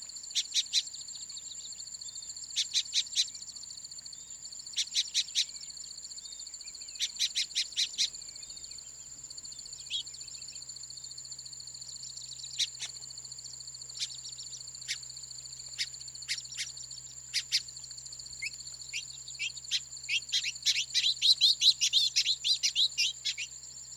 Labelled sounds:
Rufous-throated Honeyeater (Conopophila rufogularis)
- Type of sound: call
- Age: adult
- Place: Roebuck Plains, Shire of Broome, Western Australia, Australia
- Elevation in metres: 10
- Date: 2023-01-14 05:07